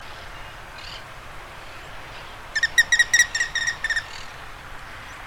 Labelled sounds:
Plumbeous Ibis (Theristicus caerulescens)
- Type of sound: call
- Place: Transpantaneira, Mato Grosso, Brazil
- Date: 2005-07-28 09:30
- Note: ID certainty 100%. (Archiv. tape 376 side B track 25 seq. A)